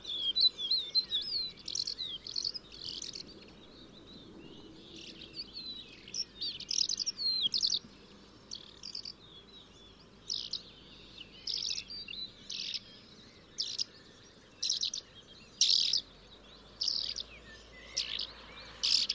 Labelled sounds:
Mediterranean Short-toed Lark (Alaudala rufescens)
- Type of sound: song